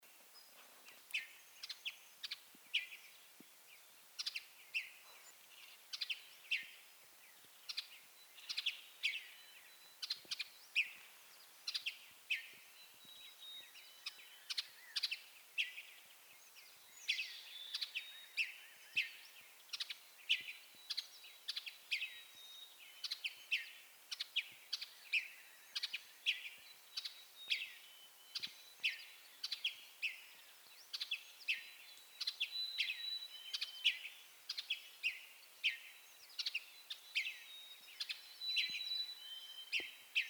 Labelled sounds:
Western Bluebird (Sialia mexicana)
- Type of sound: call, dawn song
- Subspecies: anabelae
- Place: La Corona Arriba, Sierra San Pedro Martir, Baja California, Mexico
- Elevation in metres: 2400
- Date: 2006-05-10 05:20